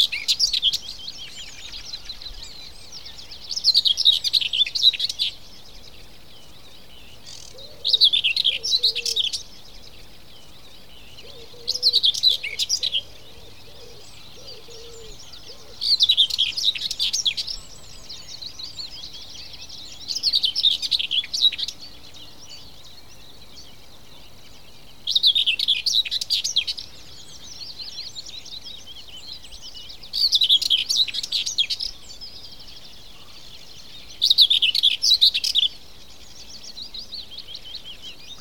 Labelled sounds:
Common Whitethroat (Curruca communis)
- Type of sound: song